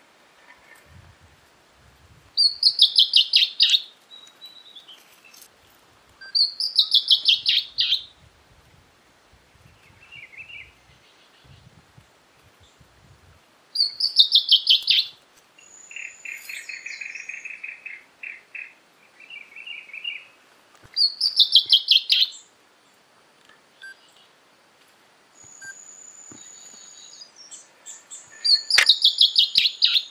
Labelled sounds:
Bertoni's Antbird (Drymophila rubricollis)
- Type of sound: song